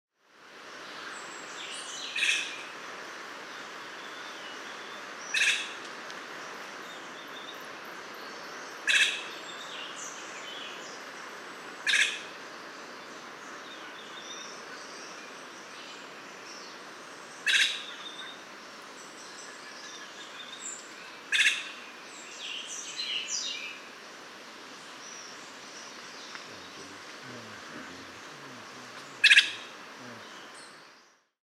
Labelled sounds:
Black-chested Jay (Cyanocorax affinis)
- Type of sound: call
- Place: Altos del Maria area, Panama
- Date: 2015-02-27 5:30